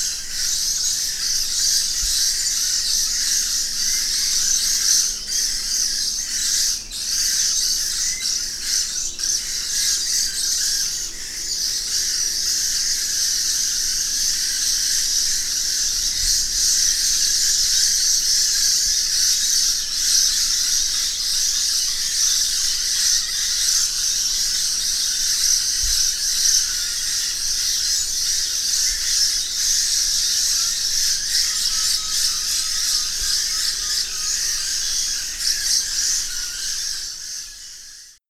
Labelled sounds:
Olive-headed Lorikeet (Trichoglossus euteles)
- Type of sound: call